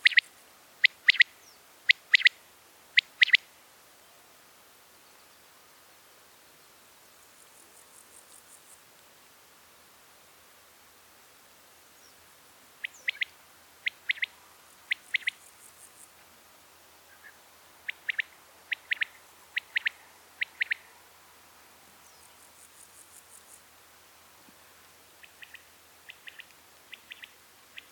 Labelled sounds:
Common Quail (Coturnix coturnix)
- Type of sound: song